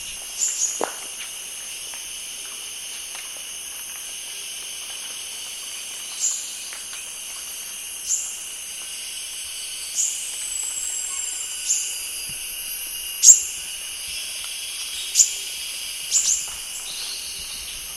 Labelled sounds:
Plain Sunbird (Anthreptes simplex)
- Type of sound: call
- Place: Taman Negara, Sungai Relau, Merapoh, Pahang, Malaysia
- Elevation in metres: 180
- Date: 2013-09-08 10:30